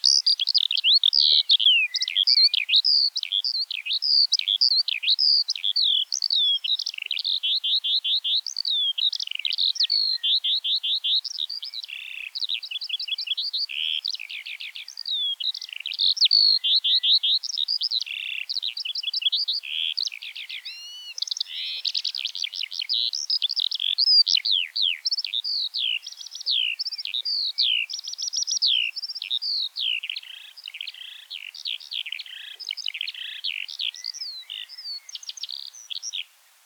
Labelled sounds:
Eurasian Skylark (Alauda arvensis)
- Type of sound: song